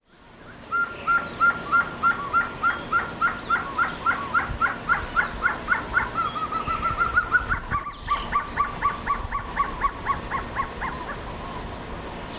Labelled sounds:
Two-banded Puffbird (Hypnelus bicinctus)
- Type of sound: song
- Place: Modulos de Apure, Venezuela
- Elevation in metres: 90
- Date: 2012-11-05 00:00